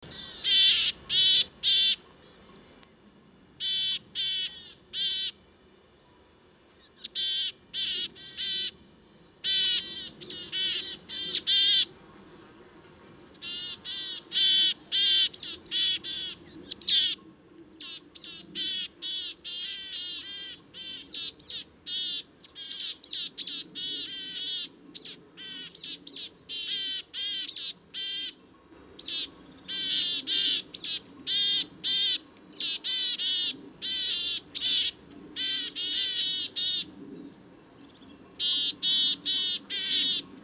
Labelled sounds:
Willow Tit (Poecile montanus)
- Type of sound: call, flight call
- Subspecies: montanus
- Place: Saint-Pierre-d'Entremont, Isère, Auvergne Rhône-Alpes, France
- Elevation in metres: 1500
- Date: 2015-08-07 12:00